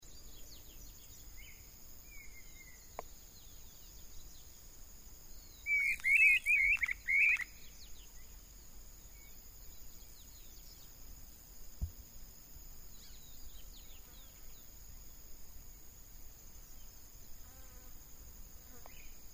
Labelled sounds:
Streamer-tailed Tyrant (Gubernetes yetapa)
- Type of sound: duet, song
- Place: Argentina Estancia Virocay, Virasoro, Corrientes, Argentina
- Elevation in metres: 200
- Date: 2010-12-15 10:00